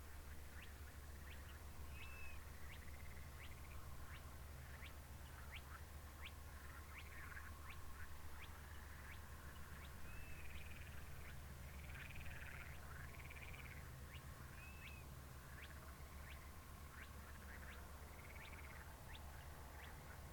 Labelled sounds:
Spotted Crake (Porzana porzana)
- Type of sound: song